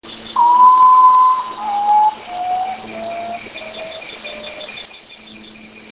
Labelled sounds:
Common Potoo (Nyctibius griseus)
- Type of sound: song
- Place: Parque Ecológico do Guarapiranga, São Paulo, SP, Brazil
- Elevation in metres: 760
- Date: 2008-10-14 21:15
- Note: In response playback